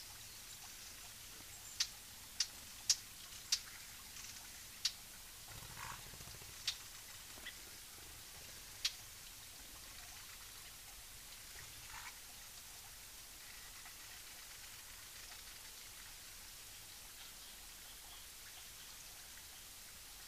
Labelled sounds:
Mistle Thrush (Turdus viscivorus)